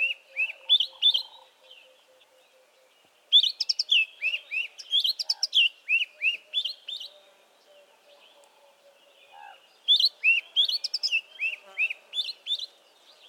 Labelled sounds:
White-browed Scrub Robin (Cercotrichas leucophrys)
- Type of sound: song